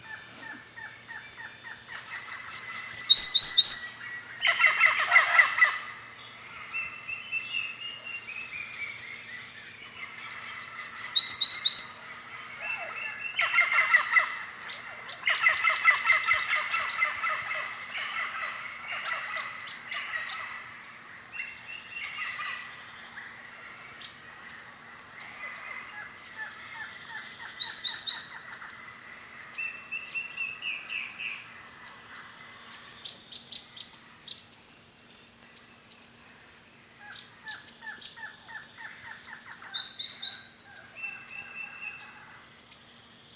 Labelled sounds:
Golden-crowned Warbler (Basileuterus culicivorus)
- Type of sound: call, song
- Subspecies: segrex
- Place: El Pauji road, Bolivar, Venezuela
- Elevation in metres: 750
- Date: 2002-07-31 07:00
- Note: ID certainty 100%. (Archiv. tape 156 side B track 8 seq. A)